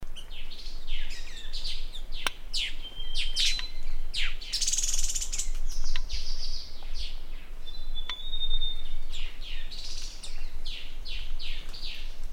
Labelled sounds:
White-breasted Parrotbill (Psittiparus ruficeps)
- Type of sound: call
- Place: Eaglenest Wildlife Sanctuary, Arunachal Pradesh, India
- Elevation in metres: 1800
- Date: 2011-04-21 08:15